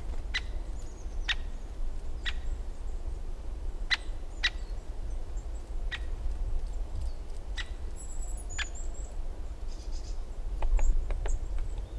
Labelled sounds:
Great Spotted Woodpecker (Dendrocopos major)